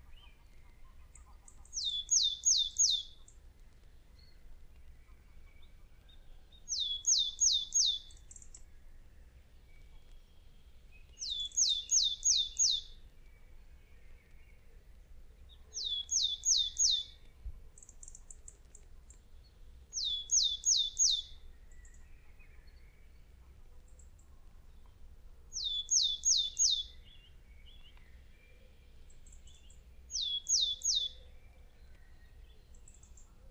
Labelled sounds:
Willow Tit (Poecile montanus)
- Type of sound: song